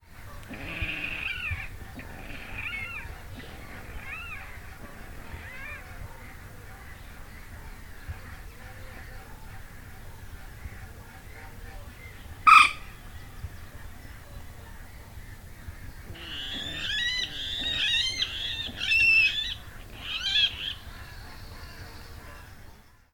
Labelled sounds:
Water Rail (Rallus aquaticus)
- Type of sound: call
- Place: Great Britain (near Dunwich), Suffolk, England, United Kingdom
- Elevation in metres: 0
- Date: 2021-04-04 08:00
- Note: Recorded at Minsmere RSPB